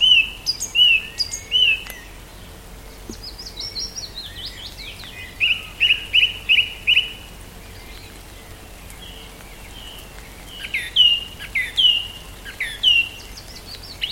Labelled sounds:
Song Thrush (Turdus philomelos)
- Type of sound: song